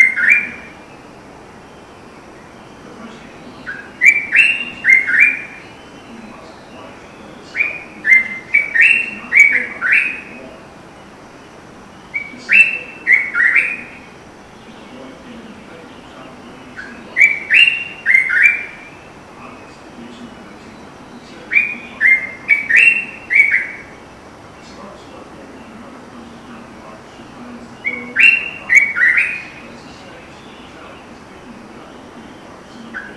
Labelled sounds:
Dark-capped Bulbul (Pycnonotus tricolor)
- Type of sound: song